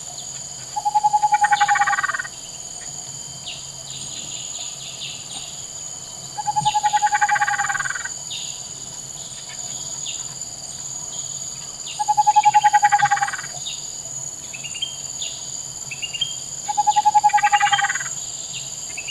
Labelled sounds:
Chestnut-winged Babbler (Cyanoderma erythropterum)
- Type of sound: song